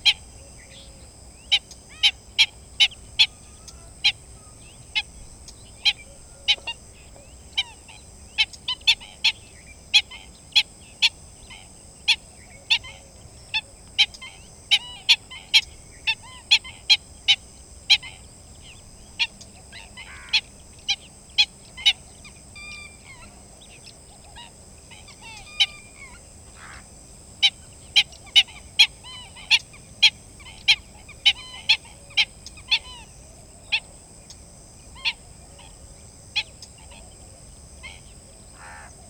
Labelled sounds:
Black-winged Stilt (Himantopus himantopus)
- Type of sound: alarm call